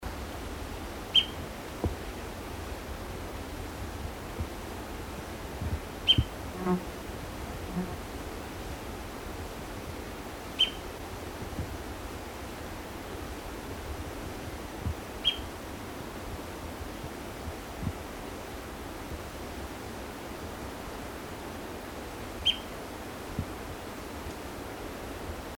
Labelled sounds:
Pale-edged Flycatcher (Myiarchus cephalotes)
- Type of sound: call
- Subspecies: cephalotes
- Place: Zamora-Chinchipe: left bank Río Numpatakaime (C. Plateado trail camp 1), Ecuador
- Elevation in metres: 1680
- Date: 2012-08-20 16:30